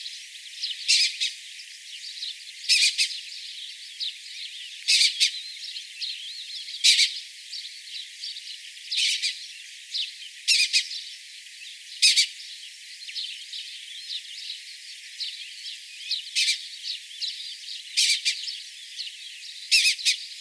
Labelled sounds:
Lesser Kestrel (Falco naumanni)
- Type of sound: flight call
- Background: Crested Lark (Galerida cristata)
- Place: Zona de Interés Regional Llanos de Cáceres y Sierra de Fuentes (near Cáceres), Cáceres, Extremadura, Spain
- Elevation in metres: 400
- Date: 2015-04-26 11:30